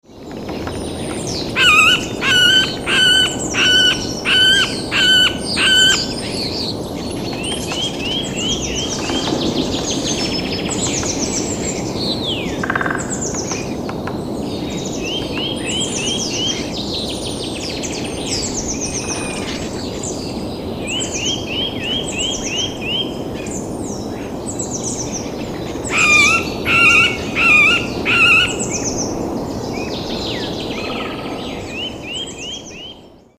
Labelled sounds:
Middle Spotted Woodpecker (Dendrocopos medius)
- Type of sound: song
- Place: Waldpark, Mannheim, Germany
- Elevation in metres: 97
- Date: 2010-03-09 7:00